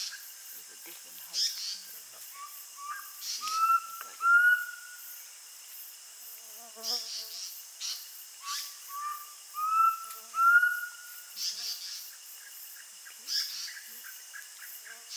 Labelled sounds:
Black Cuckoo (Cuculus clamosus)
- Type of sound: call